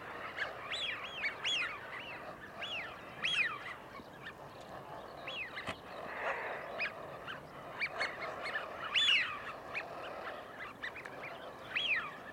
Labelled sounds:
Eurasian Wigeon (Mareca penelope)
- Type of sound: call